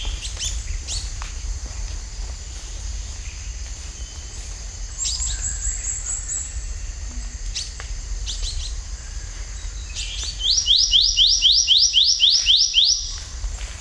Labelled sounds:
Black-naped Monarch (Hypothymis azurea)
- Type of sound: song
- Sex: female
- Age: adult
- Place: Panti Bird Sanctuary, Johor, Malaysia
- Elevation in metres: 10
- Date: 2022-06-19 08:41